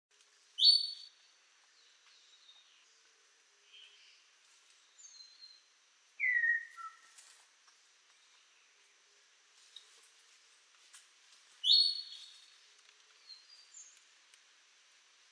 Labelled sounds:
Long-tailed Manakin (Chiroxiphia linearis)
- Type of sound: call
- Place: Paval, Chiapas, Mexico
- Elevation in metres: 700
- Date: 2015-03-28 15:51
- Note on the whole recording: in response to playback (which may not make much difference!); much wind; several intervals shortened